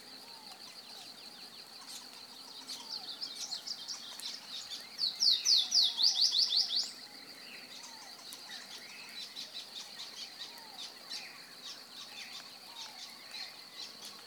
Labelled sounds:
Cinnamon-rumped Seedeater (Sporophila torqueola)
- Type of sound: song